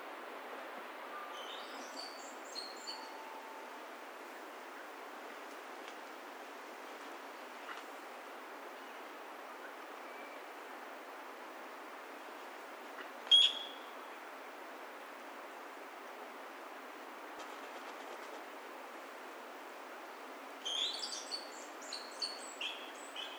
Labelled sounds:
Giant Cowbird (Molothrus oryzivorus)